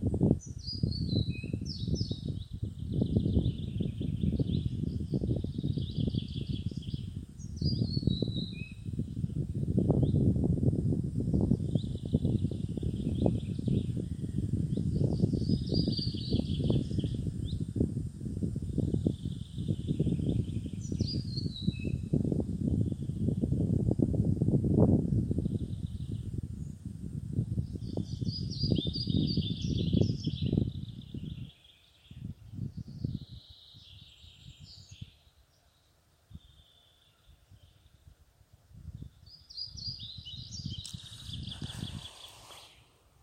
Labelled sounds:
European Pied Flycatcher (Ficedula hypoleuca)
- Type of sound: song